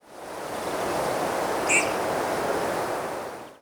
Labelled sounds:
Red-crested Pochard (Netta rufina)
- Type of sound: call
- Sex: male
- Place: Lagoa da Aldeia Nova, Vila Real de Santo António, Faro, Portugal
- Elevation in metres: 0
- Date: 2023-02-28 17:30